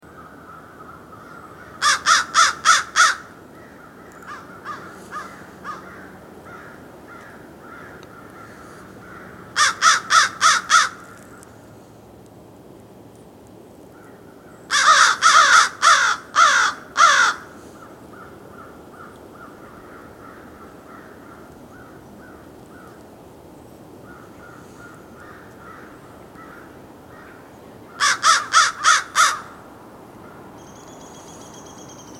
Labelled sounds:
American Crow (Corvus brachyrhynchos)
- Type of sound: call
- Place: Powderhorn Park, Minneapolis, Hennepin, Minnesota, United States
- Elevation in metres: 260
- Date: 2012-11-16 08:54